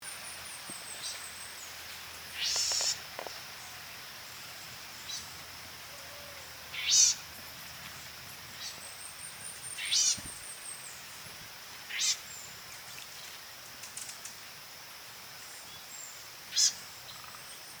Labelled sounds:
House Wren (Troglodytes aedon)
- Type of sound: call
- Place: Milpe, Pichincha, Ecuador
- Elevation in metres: 1200
- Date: 2017-11-21 12:30